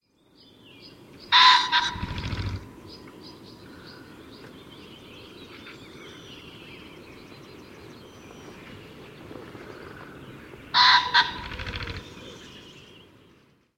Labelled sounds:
Common Pheasant (Phasianus colchicus)
- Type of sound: song
- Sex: male
- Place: Ridasjärvi, Hyvinkää, Uusimaa, Finland
- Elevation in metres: 90
- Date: 2011-05-01 07:00